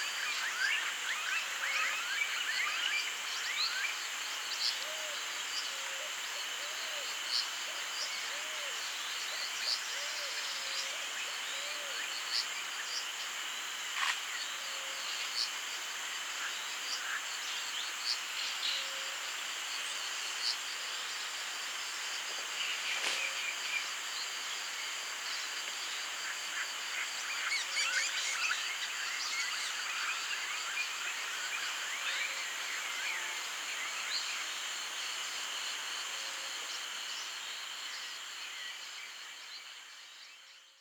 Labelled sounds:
Pale-headed Jacamar (Brachygalba goeringi)
- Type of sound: song